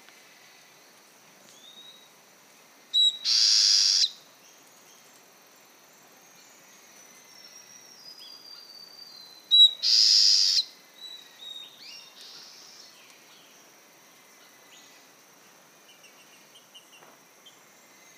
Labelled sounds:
Ochre-rumped Antbird (Drymophila ochropyga)
- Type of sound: song